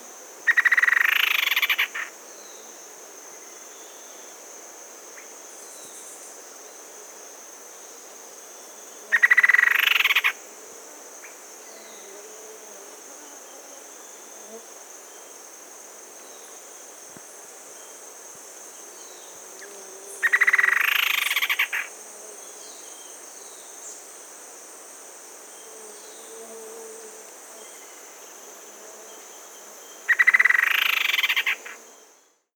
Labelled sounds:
Rusty-winged Antwren (Herpsilochmus frater)
- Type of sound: song
- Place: Reserva Natural La Isla Escondida, Colombia
- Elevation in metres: 850
- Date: 2020-12-01 17:00